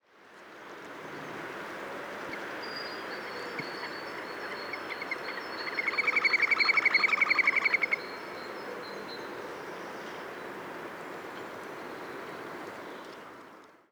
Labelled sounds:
Little Grebe (Tachybaptus ruficollis)
- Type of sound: song
- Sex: male
- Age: adult
- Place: Lektorsstigen (near Stockholm), Stockholm Municipality, Stockholms län, Sweden
- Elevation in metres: 20
- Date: 2023-04-30 11:30
- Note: Display on brreding territory